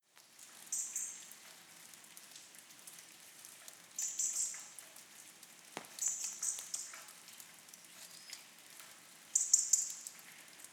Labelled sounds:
European Robin (Erithacus rubecula)
- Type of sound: call
- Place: Cordes-sur-Ciel, Tarn, Occitanie, France
- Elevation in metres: 280
- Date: 2020-11-19 07:30
- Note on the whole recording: High-pass filtered (1500Hz, 6dB). d100 + 2x clippy em172